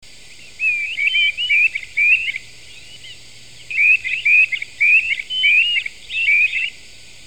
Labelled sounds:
Streamer-tailed Tyrant (Gubernetes yetapa)
- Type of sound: call, song, songs (display)
- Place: Brazil Londrina - PR, Brazil
- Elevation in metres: 600
- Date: 2010-05-07 7:55